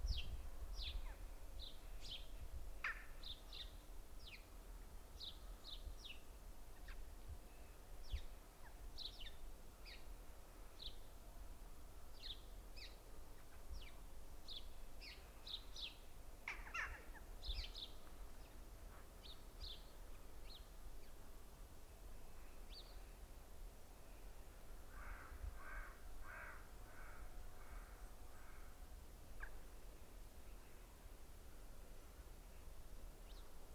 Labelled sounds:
House Sparrow (Passer domesticus)